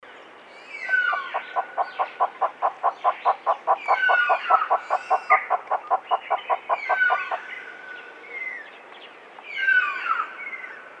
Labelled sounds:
Jackson's Hornbill (Tockus jacksoni)
- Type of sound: song
- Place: Baringo Cliffs, Lake Baringo, Kenya
- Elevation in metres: 1000
- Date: 2018-11-20 06:53